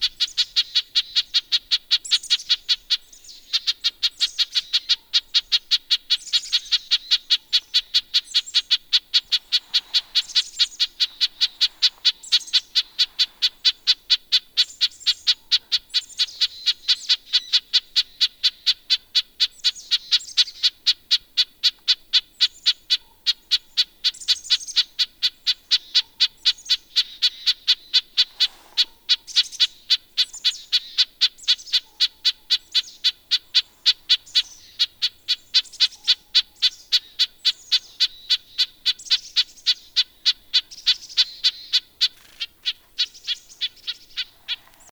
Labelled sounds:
Red-breasted Nuthatch (Sitta canadensis)
- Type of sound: call